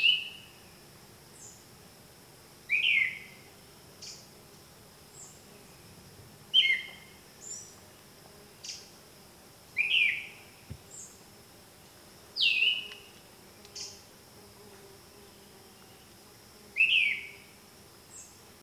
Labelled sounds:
Yellow-legged Thrush (Turdus flavipes)
- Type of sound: song